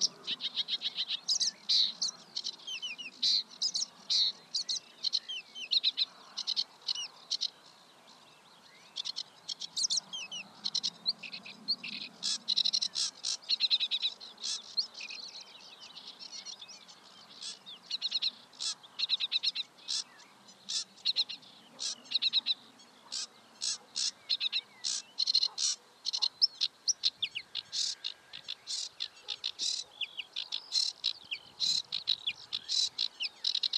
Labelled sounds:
Sedge Warbler (Acrocephalus schoenobaenus)
- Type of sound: song